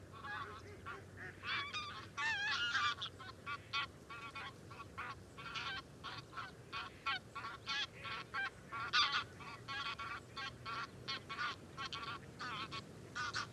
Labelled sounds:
Greylag Goose (Anser anser)
- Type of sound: flight call
- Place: Arrondissement de Rochefort (near Moëze), Charente-Maritime, Nouvelle-Aquitaine, France
- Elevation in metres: 0
- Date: 2020-10-24